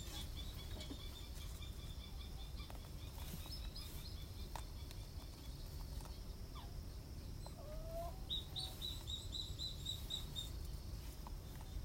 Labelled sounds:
White-necked Petrel (Pterodroma cervicalis)
- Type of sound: call